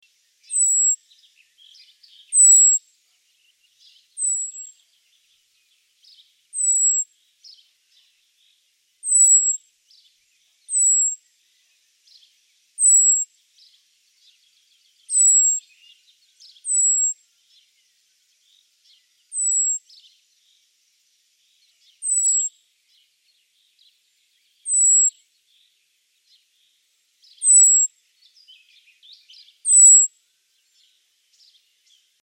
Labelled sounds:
Common Blackbird (Turdus merula)
- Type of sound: alarm call
- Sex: male
- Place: Gmina Białowieża (near Białowieża), hajnowski, podlaskie, Poland
- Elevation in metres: 150
- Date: 2015-05-21 19:00